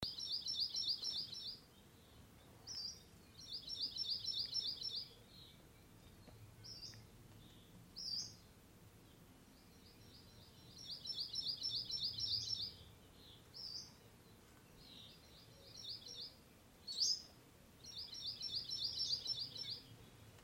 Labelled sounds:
Anianiau (Magumma parva)
- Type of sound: song
- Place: Alaka'i Swamp trail, Kaua'i, Hawaii, United States
- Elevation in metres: 1100
- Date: 2015-01-10 15:00